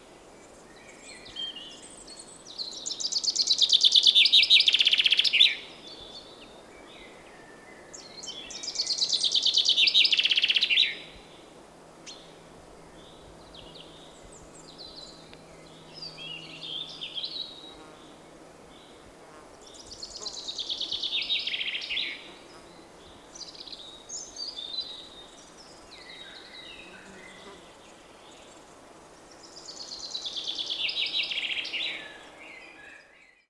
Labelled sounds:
Common Chaffinch (Fringilla coelebs)
- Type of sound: song